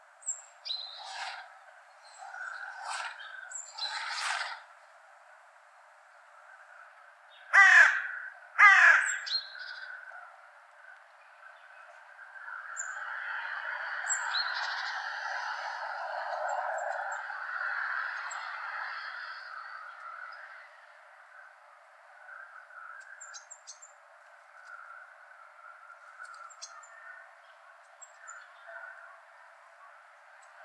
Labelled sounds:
Carrion Crow (Corvus corone)
- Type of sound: call